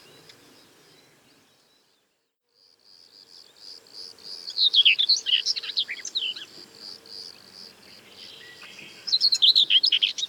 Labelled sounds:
Common Whitethroat (Curruca communis)
- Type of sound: song